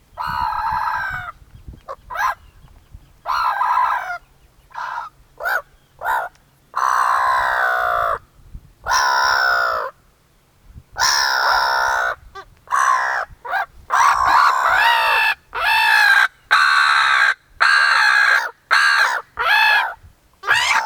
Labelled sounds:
Black-headed Gull (Chroicocephalus ridibundus)